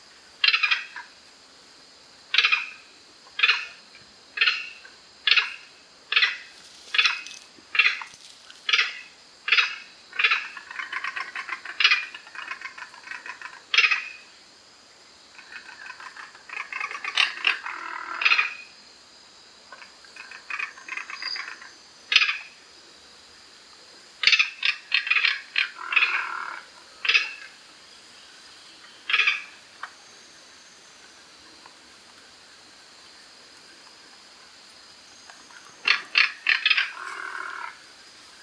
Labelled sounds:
Crested Caracara (Caracara plancus)
- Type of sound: song
- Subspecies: plancus
- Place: Setor Samambaia, mata seca, perto da UFG-Agronomia, Goiânia-Goiás, Brazil
- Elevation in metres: 750
- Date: 2019-06-28 9:41